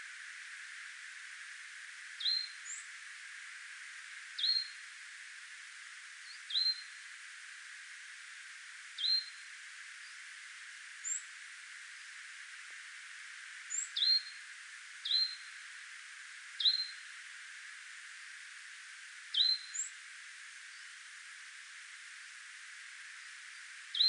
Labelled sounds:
Coal Tit (Periparus ater)
- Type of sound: call